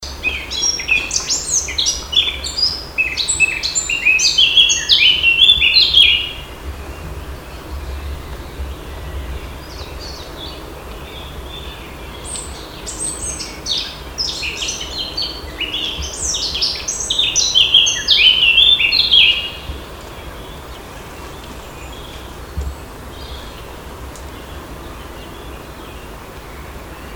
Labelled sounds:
Garden Warbler (Sylvia borin)
- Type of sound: song
- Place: Stavanger, Stavanger, Rogaland, Norway
- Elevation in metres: 30
- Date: 2013-06-04 08:30